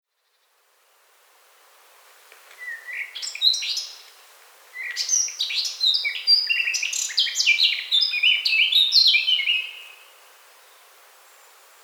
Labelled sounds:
Eurasian Blackcap (Sylvia atricapilla)
- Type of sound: song
- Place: Naturpark Stromberg-Heuchelberg, Baden-Württemberg, Germany
- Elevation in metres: 440
- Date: 2014-06-23
- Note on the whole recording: Late morning in deciduous forest